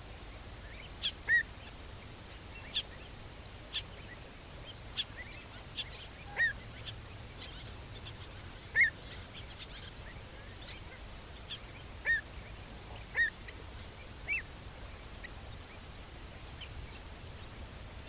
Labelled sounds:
Pied Avocet (Recurvirostra avosetta)
- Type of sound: call